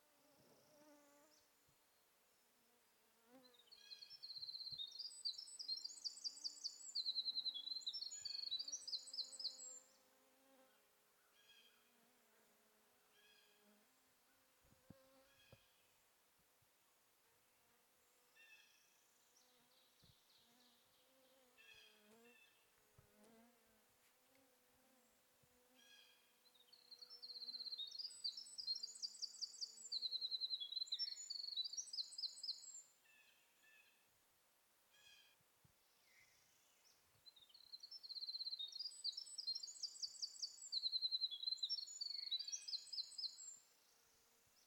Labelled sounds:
Winter Wren (Troglodytes hiemalis)
- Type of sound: song